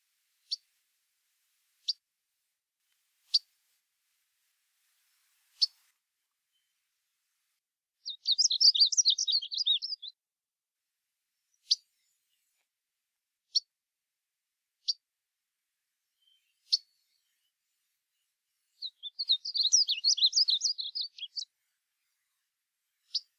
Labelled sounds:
Painted Bunting (Passerina ciris)